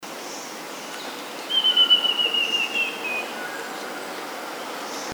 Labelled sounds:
Little Bronze Cuckoo (Chrysococcyx minutillus)
- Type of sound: song
- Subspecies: jungei
- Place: Sulawesi, Lore Lindu, Danau Tambing, Indonesia
- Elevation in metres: 1700
- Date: 2014-09-30 09:11